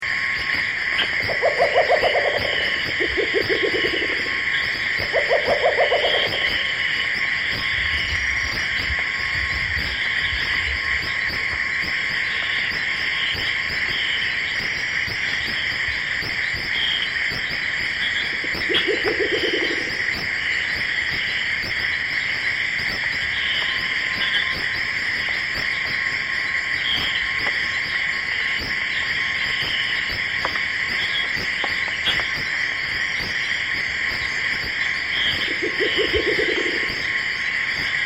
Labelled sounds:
Band-bellied Owl (Pulsatrix melanota)
- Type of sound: song
- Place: Serranía Cuchilla, Pilón Lajas Biosphere Reserve, Beni, Bolivia
- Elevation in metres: 500
- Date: 1998-10-17 19:00
- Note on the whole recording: Certainty: 99%. At 800 m